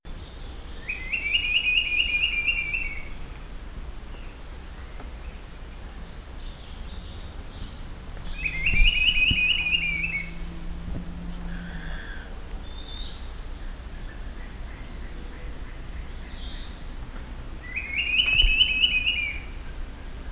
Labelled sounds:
Bright-rumped Attila (Attila spadiceus)
- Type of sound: song
- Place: San Francisco Nature Reserve, Torti, Panama
- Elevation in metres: 320
- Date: 2017-06-05 06:24